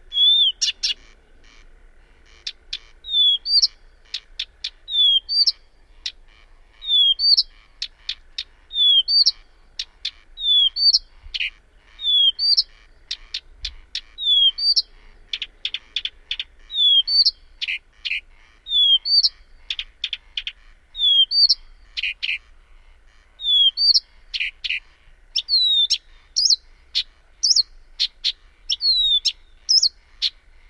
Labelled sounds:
Blyth's Reed Warbler (Acrocephalus dumetorum)
- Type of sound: song